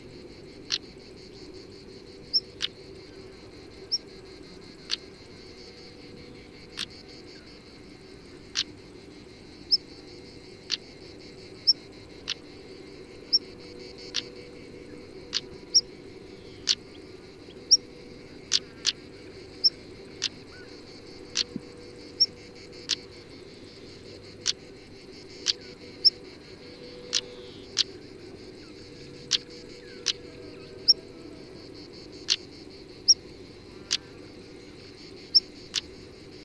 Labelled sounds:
European Stonechat (Saxicola rubicola)
- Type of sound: call